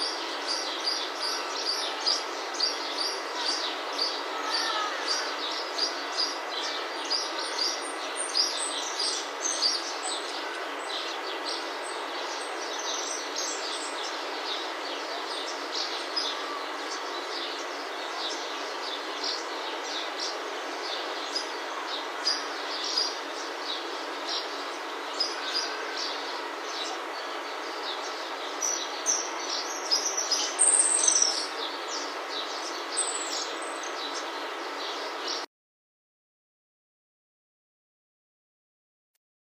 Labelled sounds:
Little Swift (Apus affinis)
- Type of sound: flight call